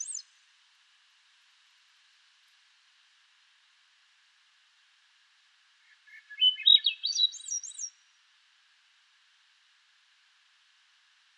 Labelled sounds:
Swainson's Thrush (Catharus ustulatus)
- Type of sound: song